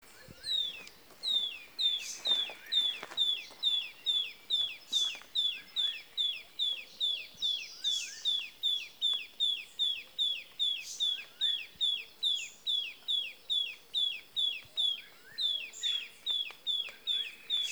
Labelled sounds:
Crescent-chested Puffbird (Malacoptila striata)
- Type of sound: song
- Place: Lavras, Rio Bonito, Rio de Janeiro, Brazil
- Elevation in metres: 110
- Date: 2010-11-01 07:20